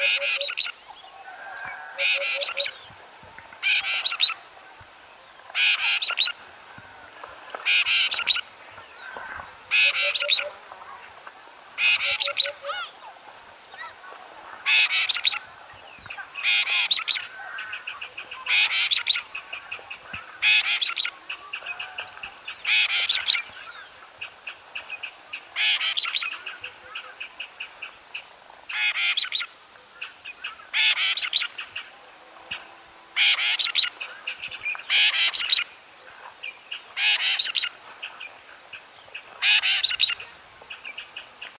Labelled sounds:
Somali Fiscal (Lanius somalicus)